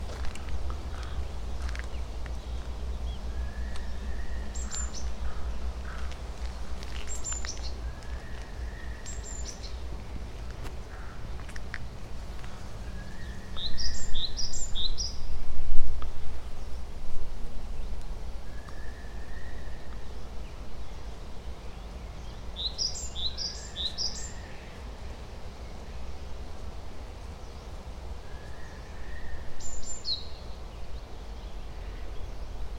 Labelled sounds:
Japanese Tit (Parus minor)
- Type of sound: call
- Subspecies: commixtus
- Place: Dongzhai Nature Reserve, Henan Province, China
- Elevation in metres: 180
- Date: 2017-05-01 07:00